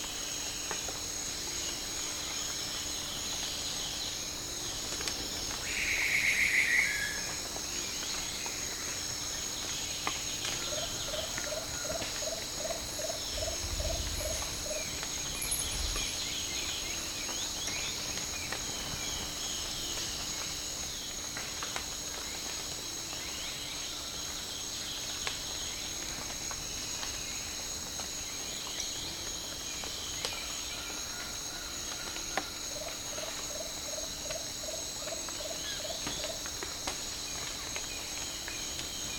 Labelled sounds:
Lemon-throated Barbet (Eubucco richardsoni)